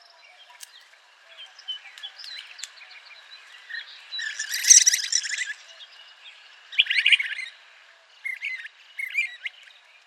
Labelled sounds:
Brown-crested Flycatcher (Myiarchus tyrannulus)
- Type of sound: call